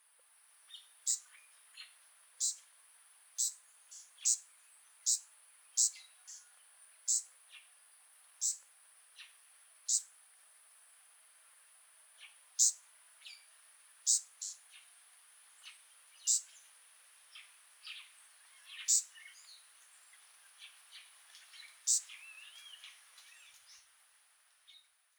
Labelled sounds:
Tawny-flanked Prinia (Prinia subflava)
- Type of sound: call
- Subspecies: subflava
- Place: Réserve Naturelle Communautaire de Dindefelo, Kédougou, Senegal
- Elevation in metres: 240
- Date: 2018-02-26 15:00